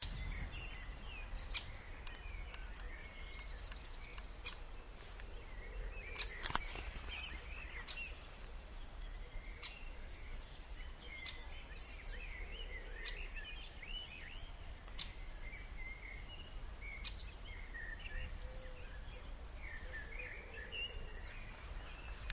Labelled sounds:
Great Spotted Woodpecker (Dendrocopos major)
- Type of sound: alarm call, call
- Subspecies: pinetorum
- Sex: male
- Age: adult
- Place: Gmina Kęty (near Kęty), Powiat oświęcimski, Małopolskie, Poland
- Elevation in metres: 280
- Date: 2021-05-01 12:50